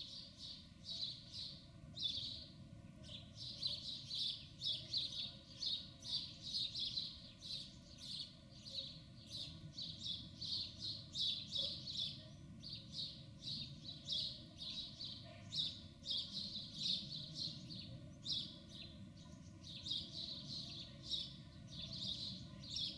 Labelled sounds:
House Sparrow (Passer domesticus)